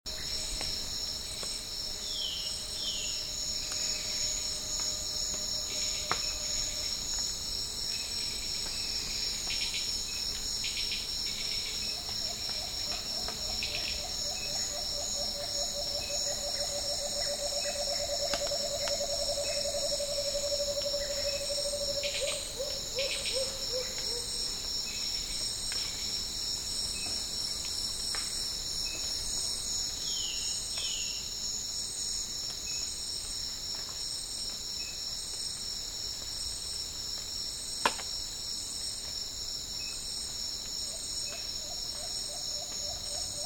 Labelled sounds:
Striated Antthrush (Chamaeza nobilis)
- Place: PNN Chiribiquete, cunaré- Amú, Colombia
- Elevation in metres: 350
- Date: 2001-01-02